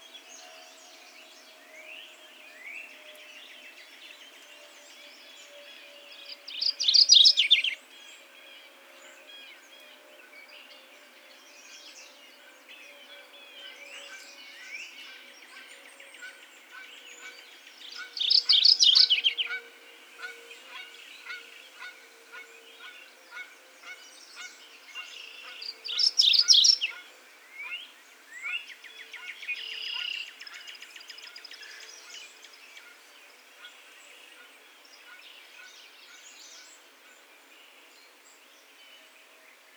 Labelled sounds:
Mourning Warbler (Geothlypis philadelphia)
- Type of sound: song